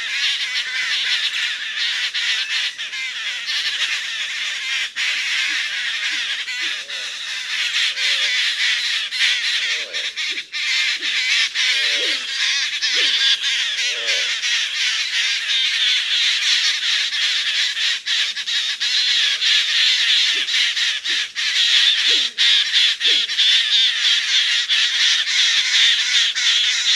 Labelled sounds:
San Blas Jay (Cyanocorax sanblasianus)
- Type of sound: call